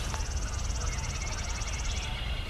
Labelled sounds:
Chipping Sparrow (Spizella passerina)
- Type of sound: song
- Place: Hillman Marsh Conservation Area (near Leamington), Essex County, Ontario, Canada
- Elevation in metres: 180
- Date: 2020-04-25 07:00
- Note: Possibly Chipping Sparrow?